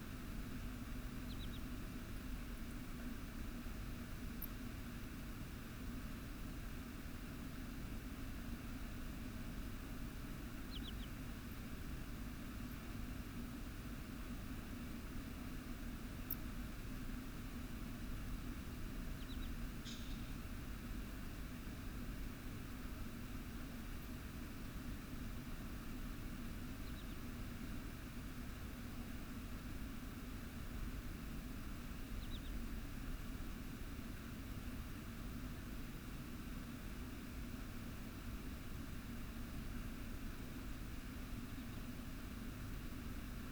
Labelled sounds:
Wood Sandpiper (Tringa glareola)
- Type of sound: nocturnal flight call